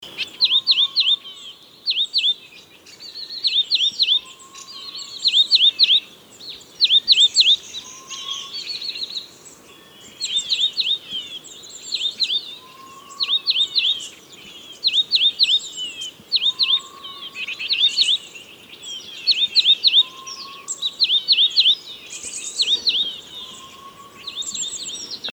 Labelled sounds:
Green Shrike-babbler (Pteruthius xanthochlorus)
- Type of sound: song
- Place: Lama Camp, near Eaglenest WLS, Arunachal Pradesh, India
- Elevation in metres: 2400
- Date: 2019-04-22 13:00